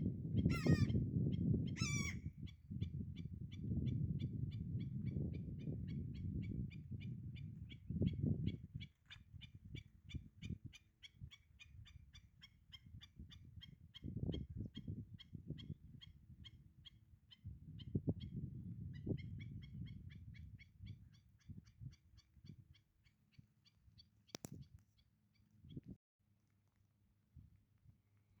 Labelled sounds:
Large-billed Tern (Phaetusa simplex)
- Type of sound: flight call